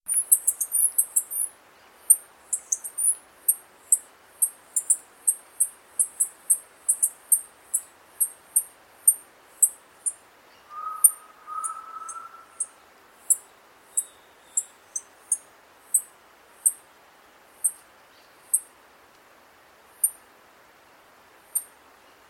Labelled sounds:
Pectoral Sparrow (Arremon taciturnus)
- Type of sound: call
- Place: Santo Antônio do Leverger, Santo Antônio do Leverger, Mato Grosso, Brazil
- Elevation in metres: 150
- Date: 2013-08-17 08:00